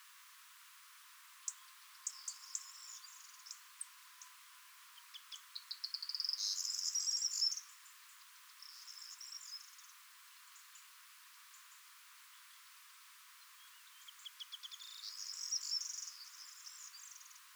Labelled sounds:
Corn Bunting (Emberiza calandra)
- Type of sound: song